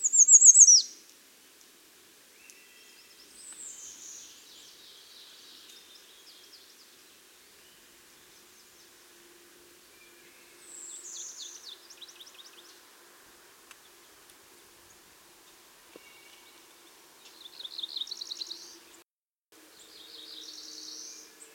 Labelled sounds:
American Redstart (Setophaga ruticilla)
- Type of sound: song